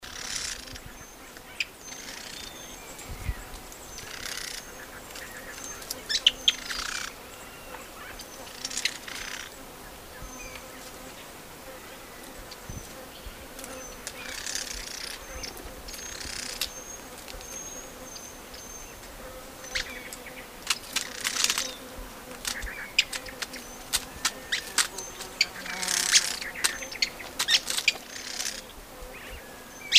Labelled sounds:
Necklaced Spinetail (Synallaxis stictothorax)
- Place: Lambayeque: El Tocto, Peru
- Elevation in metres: 250
- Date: 2008-09-26 07:00